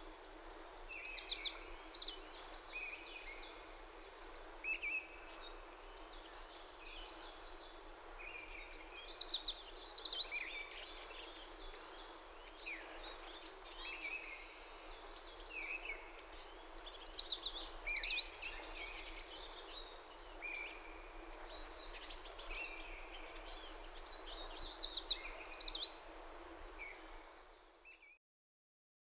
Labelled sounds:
Eurasian Treecreeper (Certhia familiaris)
- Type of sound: song